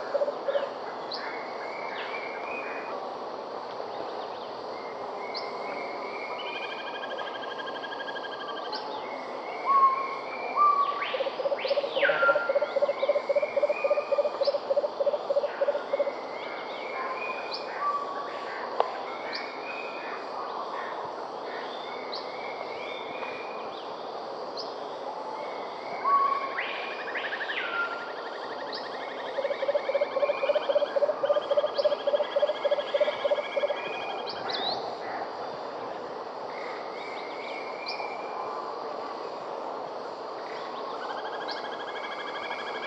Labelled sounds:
Lemon-throated Barbet (Eubucco richardsoni)
- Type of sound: song